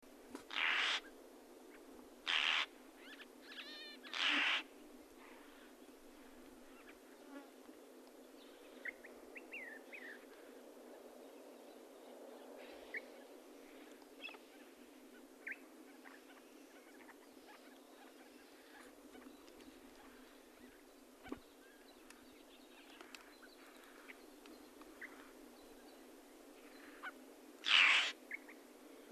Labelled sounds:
Western Bowerbird (Chlamydera guttata)
- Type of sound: call
- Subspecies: guttata
- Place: Nallan Station, Australia
- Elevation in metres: 450
- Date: 2009-10-19